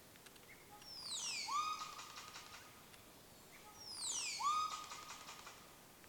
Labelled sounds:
Crested Oropendola (Psarocolius decumanus)
- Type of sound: song
- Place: Potrerillos Arriba, Dolega, Chiriqui, Panama
- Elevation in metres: 750
- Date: 2012-11-17 10:00
- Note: Pine habitat